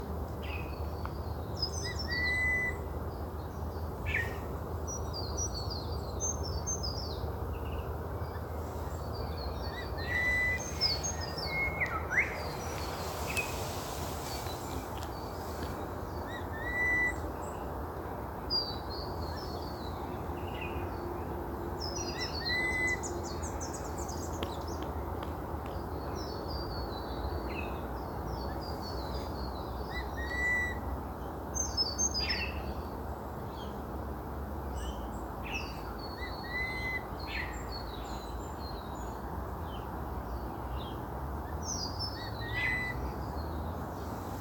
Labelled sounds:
Fan-tailed Cuckoo (Cacomantis flabelliformis)
- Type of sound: call
- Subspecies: flabelliformis
- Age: adult
- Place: Nudgee Beach, Brisbane City, Queensland, Australia
- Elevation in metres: 0
- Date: 2020-07-20 14:14
- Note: whistling call